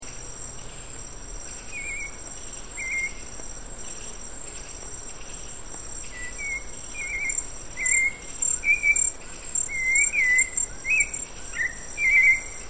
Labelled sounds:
Hauxwell's Thrush (Turdus hauxwelli)
- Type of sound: song
- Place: Guus Knijnenburg's Farm, Santa Cruz, Bolivia
- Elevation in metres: 275
- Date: 1994-02-16 18:30